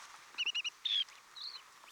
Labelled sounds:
Terek Sandpiper (Xenus cinereus)
- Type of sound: flight call
- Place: Durgun, Khovd, Mongolia
- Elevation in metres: 1200
- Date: 2022-09-03 09:00